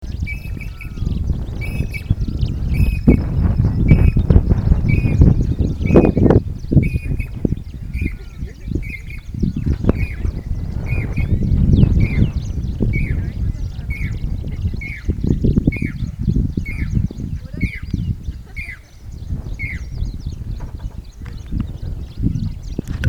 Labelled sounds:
Jacobin Cuckoo (Clamator jacobinus)
- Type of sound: call
- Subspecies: jacobinus
- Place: Gonawiddagala, Uda Walawa National Park, Sri Lanka
- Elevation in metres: 90
- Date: 2014-10-07 08:30